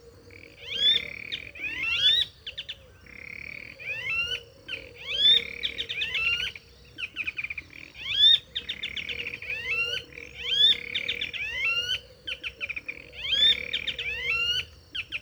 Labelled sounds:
Blackish Rail (Pardirallus nigricans)
- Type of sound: song
- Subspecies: nigricans
- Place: Lago Do Parque, Caxambu, Minas Gerais, Brazil
- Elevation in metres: 900
- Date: 2022-09-13 17:15